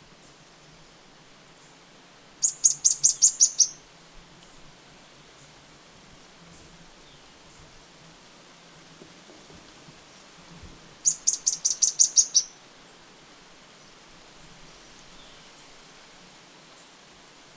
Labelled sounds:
Streaked Xenops (Xenops rutilans)
- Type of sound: song